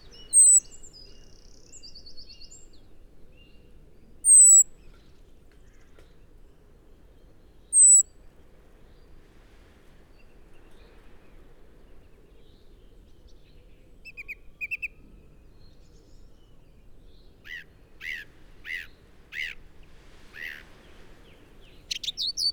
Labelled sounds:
Song Thrush (Turdus philomelos)